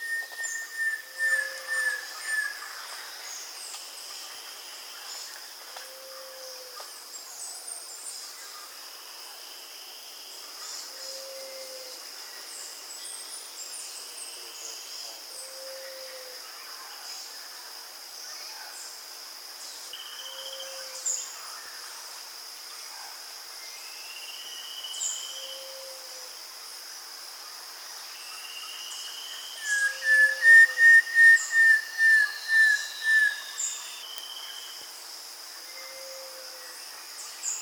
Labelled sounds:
Streak-chested Antpitta (Hylopezus perspicillatus)
- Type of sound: song